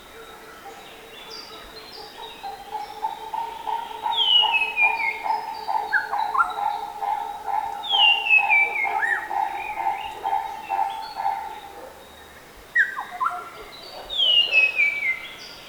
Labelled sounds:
Spotted Ground Thrush (Geokichla guttata)
- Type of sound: song
- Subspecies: guttata
- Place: Dhlinza Forest, Eshowe, (South) Uthungulu DC, KwaZulu-Natal, South Africa
- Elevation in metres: 550
- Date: 2017-11-29 06:00